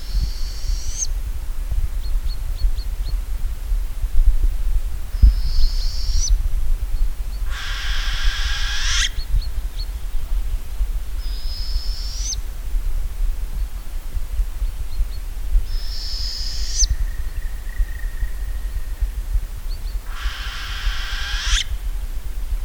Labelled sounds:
Northern Hawk-Owl (Surnia ulula)
- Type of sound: call